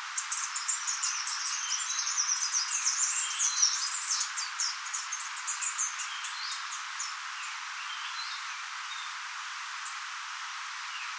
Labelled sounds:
Three-striped Warbler (Basileuterus tristriatus)
- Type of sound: song